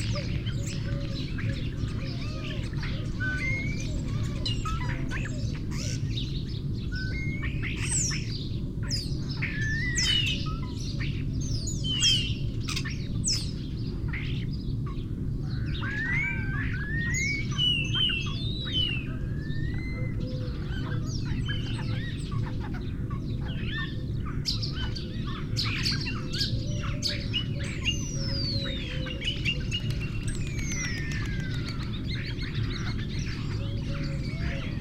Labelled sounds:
Common Starling (Sturnus vulgaris)